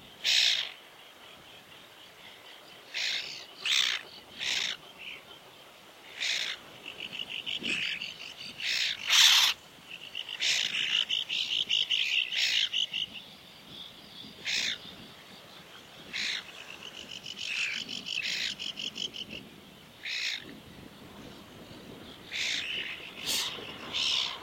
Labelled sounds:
Least Auklet (Aethia pusilla)
- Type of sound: call